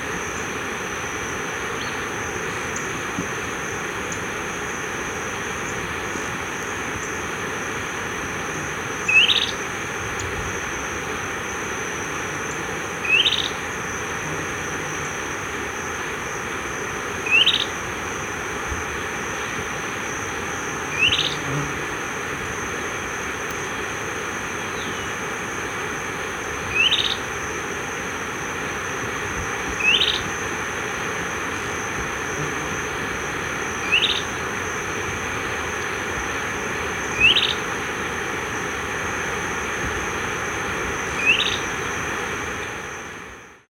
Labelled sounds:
Olive-chested Flycatcher (Myiophobus cryptoxanthus)
- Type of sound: call